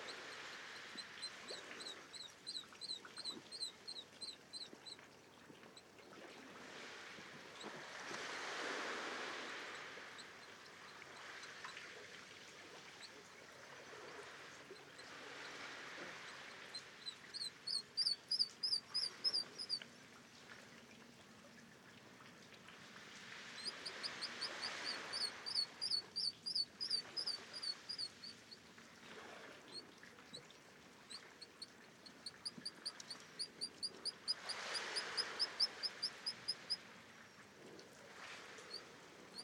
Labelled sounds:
Black Guillemot (Cepphus grylle)